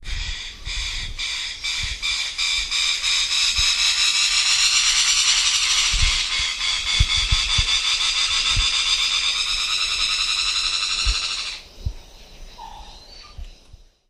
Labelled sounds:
Fire-tufted Barbet (Psilopogon pyrolophus)
- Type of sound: song
- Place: Fraser's Hill, Pahang, Malaysia
- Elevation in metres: 1300
- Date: 2013-02-09 13:30